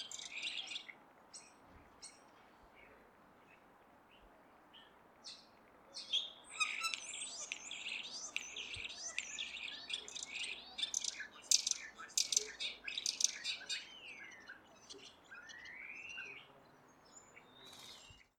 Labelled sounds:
Common Starling (Sturnus vulgaris)
- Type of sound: song